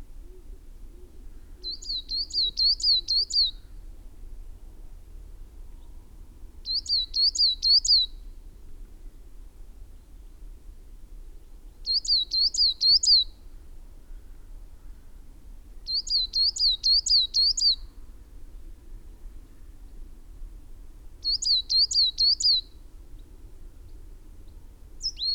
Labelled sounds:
Coal Tit (Periparus ater)
- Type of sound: song